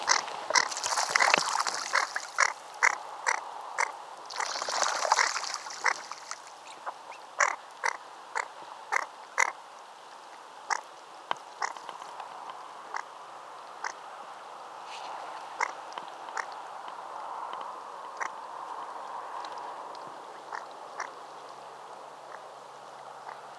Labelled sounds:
Barrow's Goldeneye (Bucephala islandica)
- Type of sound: alarm call, begging call, call
- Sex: female
- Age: juvenile
- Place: Northeastern Region, Iceland
- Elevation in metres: 280
- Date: 2018-07-28 22:00